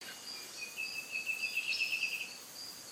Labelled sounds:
Pygmy Antwren (Myrmotherula brachyura)
- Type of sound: song
- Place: Sinop, Mato Grosso, Rio azul, Brazil
- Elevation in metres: 320
- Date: 2022-09-22 16:22